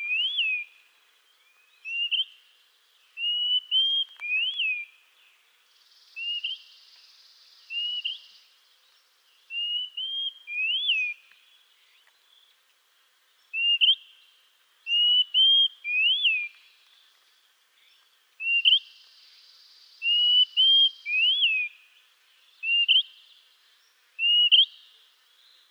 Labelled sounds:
Greater Pewee (Contopus pertinax)
- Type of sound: song